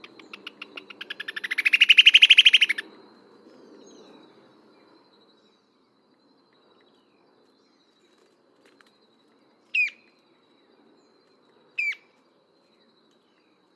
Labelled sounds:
Great Xenops (Megaxenops parnaguae)
- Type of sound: call, song
- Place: Crato, Ceará, Brazil
- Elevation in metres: 950
- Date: 2017-03-04 06:00